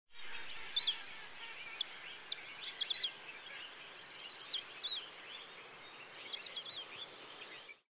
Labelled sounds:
White-faced Whistling Duck (Dendrocygna viduata)
- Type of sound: call
- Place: Kombo South, West Coast Region, Gambia
- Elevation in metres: 10
- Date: 2018-06-27 06:15